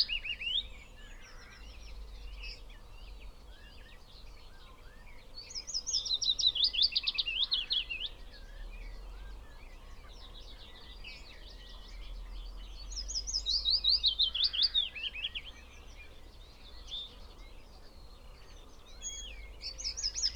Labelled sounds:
Willow Warbler (Phylloscopus trochilus)
- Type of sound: song